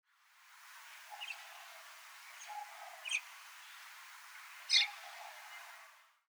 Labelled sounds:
White-cheeked Starling (Spodiopsar cineraceus)
- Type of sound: call
- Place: Tianlin Community, Shanghai, China
- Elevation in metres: 10
- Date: 2021-06-10 06:00